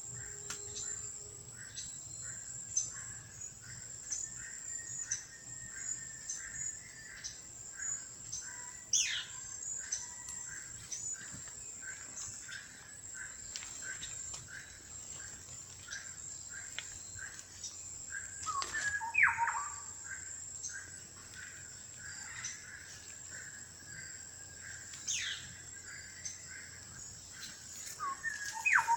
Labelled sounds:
Black-bellied Wren (Pheugopedius fasciatoventris)